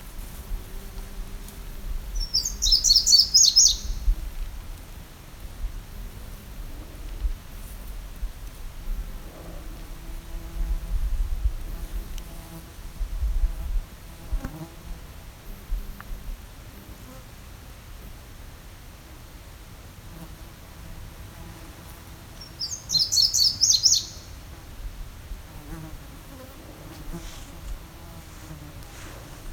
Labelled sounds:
Indigo Bunting (Passerina cyanea)
- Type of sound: song
- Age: adult
- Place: Mont Stoneham, Stoneham-et-Tewkesbury, Québec, Canada
- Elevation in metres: 550
- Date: 2022-06-26 14:26
- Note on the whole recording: Tall wooded parcel (mixed forest) bordering a downhill ski trail. Weather : 22 oC, partly cloudy, light breeze. Mosquito sounds throughout the recording. No editing done, except for normalizing (-3 dB)